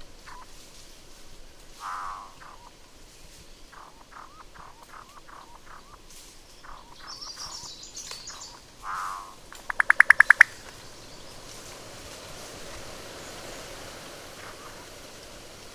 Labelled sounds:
Rufous Vanga (Schetba rufa)
- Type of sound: call